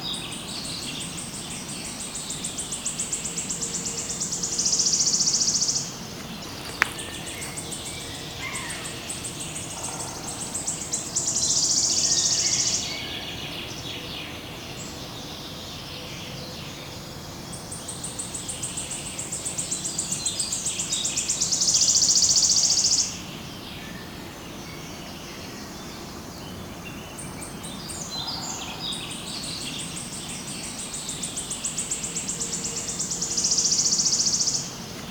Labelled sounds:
Wood Warbler (Phylloscopus sibilatrix)
- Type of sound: song